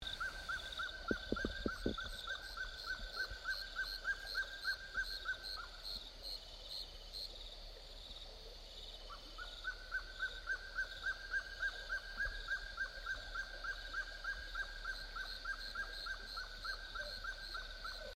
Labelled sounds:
Pale-vented Bush-hen (Amaurornis moluccana)
- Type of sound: call
- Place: Lower Pappinbarra, Port Macquarie-Hastings Council, New South Wales, Australia
- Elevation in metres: 50
- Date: 2017-11-21 23:30
- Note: Recording not modified. Recorded on an iPhone 7 with "Voice memos" app and the internal microphone. Only converted from .m4a format to .mp3 format on the latest iTunes on a Mac to be accepted here for uploading. Habitat is dense grass and weeds growing back after the severe bush fire of February 2017 on the river bank where many trees are still present but with limited crown regrowth. The call continued continuously for over an hour. There has been reasonable and widespread recent rain so plant growth is good and river flow is good